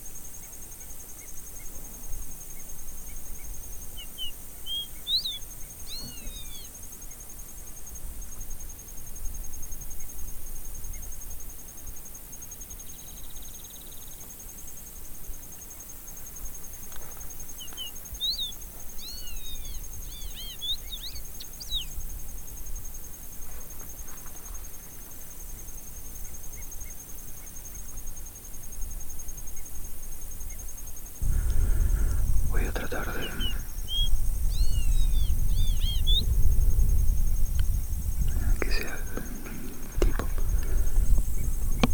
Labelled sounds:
Ibera Seedeater (Sporophila digiacomoi)